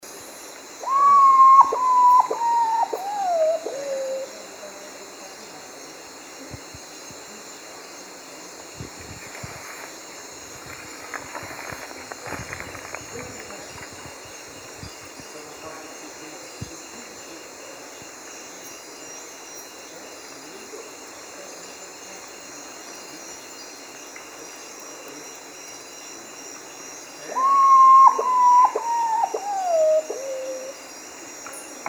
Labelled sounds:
Common Potoo (Nyctibius griseus)
- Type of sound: song
- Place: Sede, Parque Nacional do Viruá, Caracaraí, Roraima, Brazil
- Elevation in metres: 80
- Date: 2011-01-16 23:30